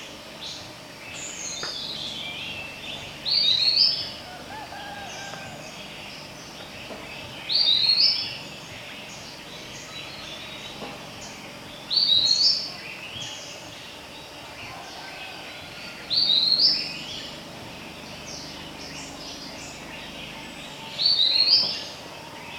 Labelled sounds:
Grey-headed Canary-flycatcher (Culicicapa ceylonensis)
- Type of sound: song